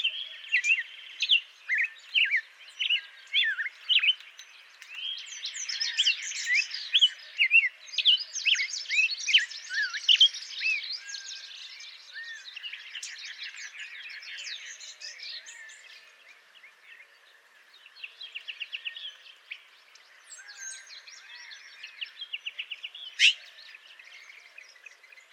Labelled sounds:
Black-headed Grosbeak (Pheucticus melanocephalus)
- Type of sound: song